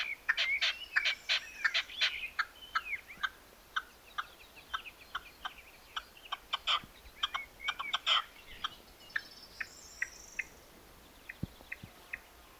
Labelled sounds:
Red-legged Partridge (Alectoris rufa)
- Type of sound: song